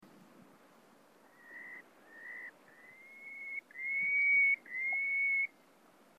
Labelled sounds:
Purple Sandpiper (Calidris maritima)
- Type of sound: song
- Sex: male
- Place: Longyearbyen, Svalbard, Norway
- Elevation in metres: 0
- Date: 2016-06-02 11:00